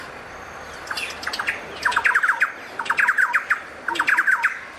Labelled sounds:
Thrush-like Wren (Campylorhynchus turdinus)
- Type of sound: song
- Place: Hotel Colonial Iguaçu - Foz do Iguaçu, Paraná, Brazil
- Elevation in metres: 200
- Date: 2023-11-19 7:41